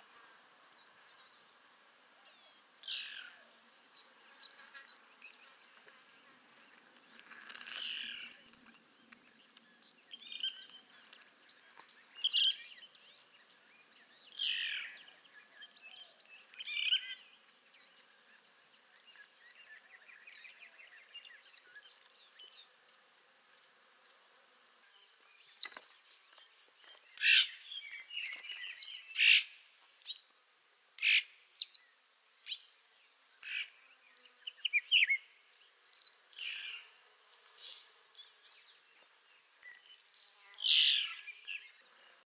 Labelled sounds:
Verdin (Auriparus flaviceps)
- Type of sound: song